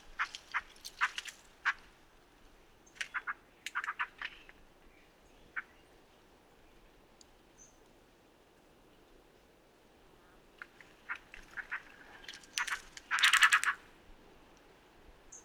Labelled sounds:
Spotted Wren (Campylorhynchus gularis)